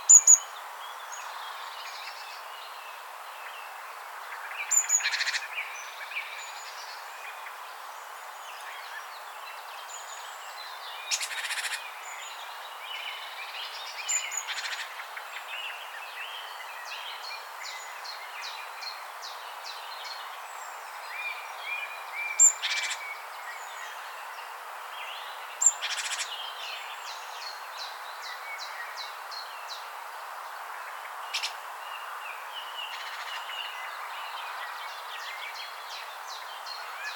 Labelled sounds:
Great Tit (Parus major)
- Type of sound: call